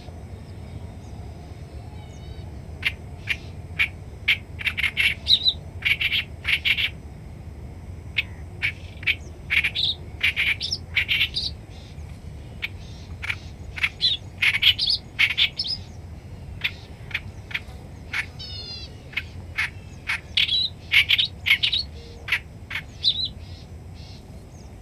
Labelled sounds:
Clamorous Reed Warbler (Acrocephalus stentoreus)
- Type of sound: call